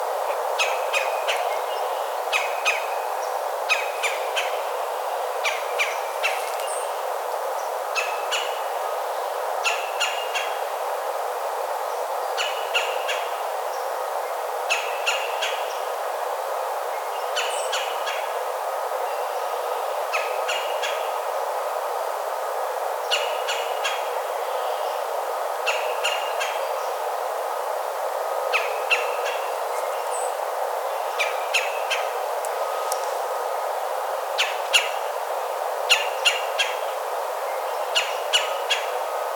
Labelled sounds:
Red-bellied Woodpecker (Melanerpes carolinus)
- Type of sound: call
- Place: Hawk Rise Sanctuary (near Linden), Union County, New Jersey, United States
- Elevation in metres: 0
- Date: 2020-03-02 07:00